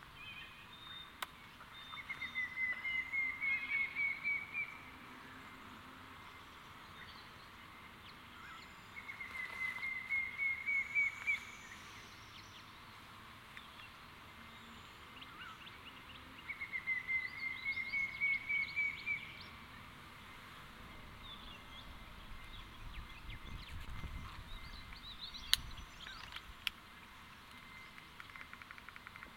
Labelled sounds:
Pallid Cuckoo (Cacomantis pallidus)
- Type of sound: call